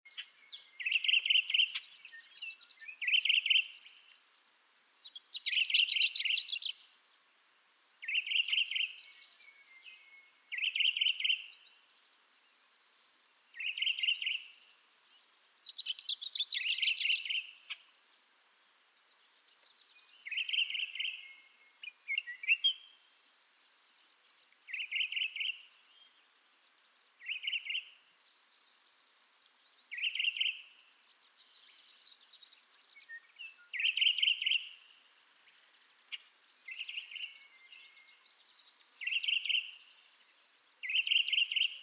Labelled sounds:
Crissal Thrasher (Toxostoma crissale)
- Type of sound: call
- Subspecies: crissale
- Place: Silver Creek, Cave Creek Canyon, Cochise County, Arizona, United States
- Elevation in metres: 1500
- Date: 2014-08-03 07:06